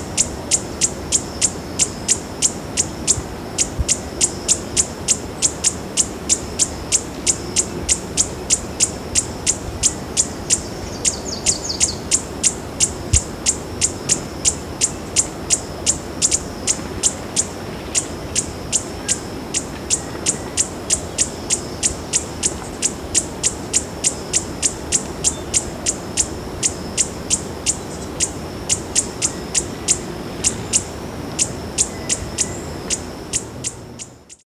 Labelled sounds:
Hoary Puffleg (Haplophaedia lugens)
- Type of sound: call